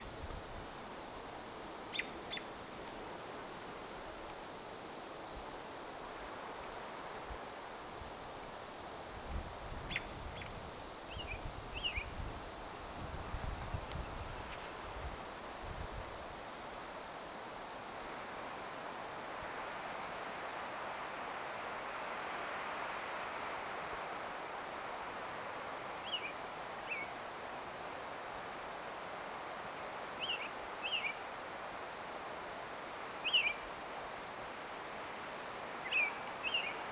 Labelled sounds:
American Robin (Turdus migratorius)
- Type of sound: call, song
- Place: Kings Hill Area, Little Belts, Lewis and Clark National Forest, Cascade County, Montana, United States
- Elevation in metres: 2300
- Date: 2017-05-06 12:10